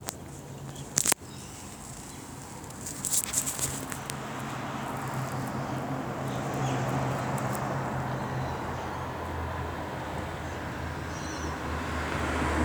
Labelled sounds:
Common Myna (Acridotheres tristis)
- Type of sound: song
- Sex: female, male
- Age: adult
- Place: Collins St at Botany Rd (near Beaconsfield), Council of the City of Sydney, New South Wales, Australia
- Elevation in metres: 10
- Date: 2020-08-30 7:00
- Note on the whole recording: Urban environment. Recorded right next to a dumpster, a regular feeding area, particularly when ibises feed at the same time. Ibises are heard at 20:40, 21:40, a loud call at 24:38 and 24:58. A pair was seen